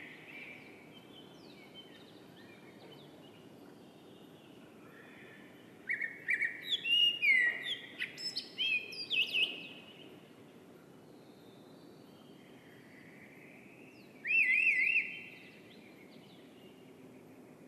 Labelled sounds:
Chinese Blackbird (Turdus mandarinus)